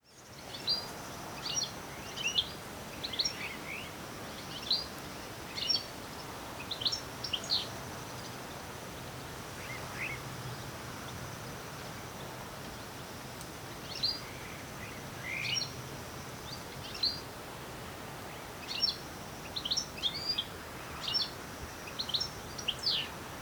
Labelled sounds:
European Goldfinch (Carduelis carduelis)
- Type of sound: call, song
- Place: Conceição de Tavira, Tavira, Faro, Portugal
- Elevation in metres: 40
- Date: 2020-03-11 11:02